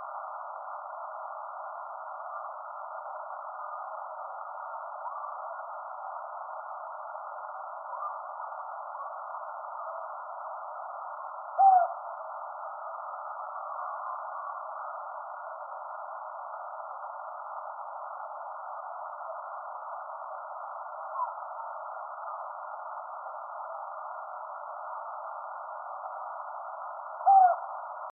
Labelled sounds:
Collared Scops Owl (Otus lettia)
- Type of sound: call